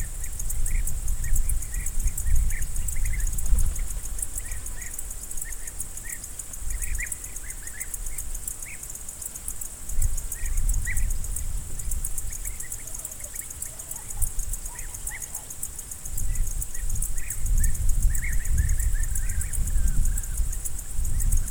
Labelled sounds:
European Bee-eater (Merops apiaster)